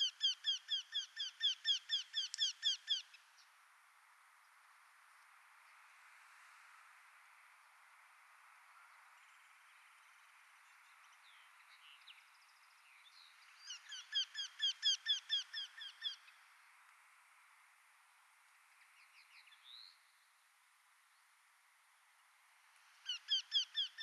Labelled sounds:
Eurasian Wryneck (Jynx torquilla)
- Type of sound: song